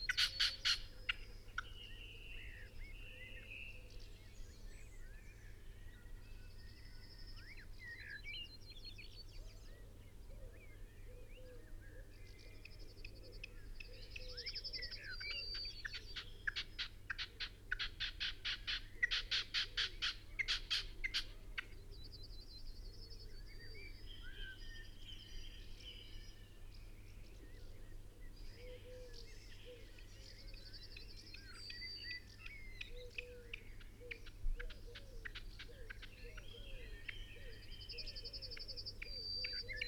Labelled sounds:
Red-legged Partridge (Alectoris rufa)
- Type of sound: call